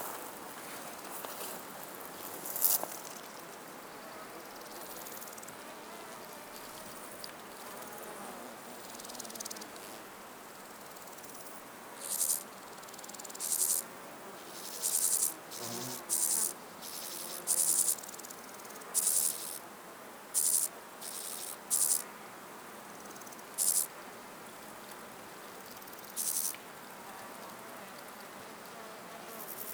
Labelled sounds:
Iberian Field Grasshopper (Chorthippus jacobsi)
- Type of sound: calling song